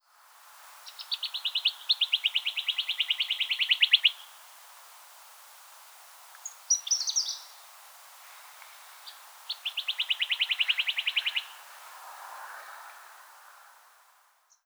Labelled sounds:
Eastern Rock Nuthatch (Sitta tephronota)
- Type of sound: song
- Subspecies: obscura
- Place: Parvar, Mahdishahr, Mazandaran Province, Iran
- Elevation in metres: 1900
- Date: 2019-04-28 11:00